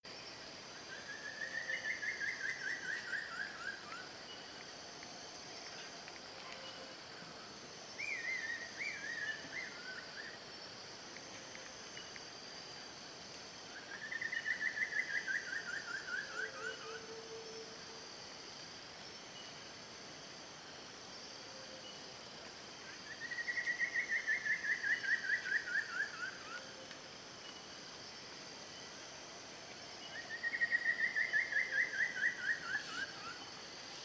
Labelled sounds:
Buff-throated Woodcreeper (Xiphorhynchus guttatus)
- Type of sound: call, song
- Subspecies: guttatoides
- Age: adult
- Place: Trilha de águas claras - Serra dos Carajás, Pará, Brazil
- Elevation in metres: 400
- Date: 2023-09-09 5:54
- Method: in the hand